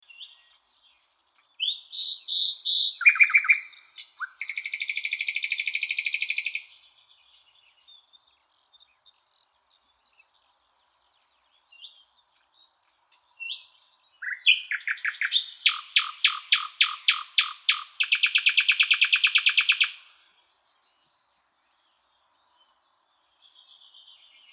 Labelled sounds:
Common Nightingale (Luscinia megarhynchos)
- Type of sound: song
- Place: Wielkopolski National Park, Wielkopolskie Voivodeship, Poland
- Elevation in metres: 80
- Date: 2012-05-16